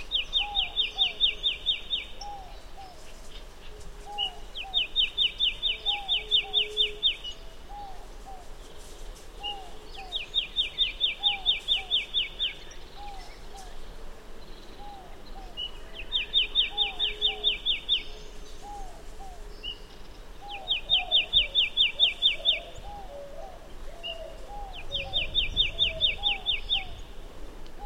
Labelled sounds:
Golden Vireo (Vireo hypochryseus)
- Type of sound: song